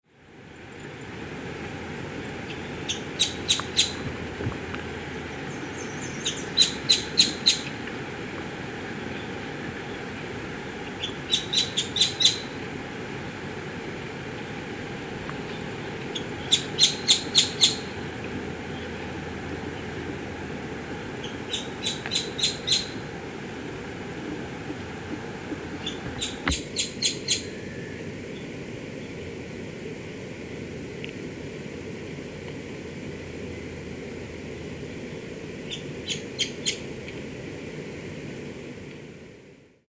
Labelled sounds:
Streak-capped Treehunter (Thripadectes virgaticeps)
- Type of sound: song
- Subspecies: virgaticeps
- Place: Pichincha: ridge between Río Mindo and Río Nambillo, 3 km SE Mindo, Ecuador
- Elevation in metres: 1540
- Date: 1995-08-24 07:00